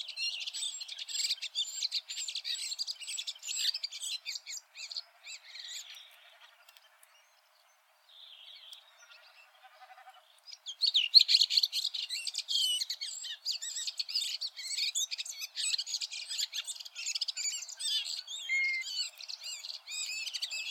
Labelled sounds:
Redwing (Turdus iliacus)
- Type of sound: song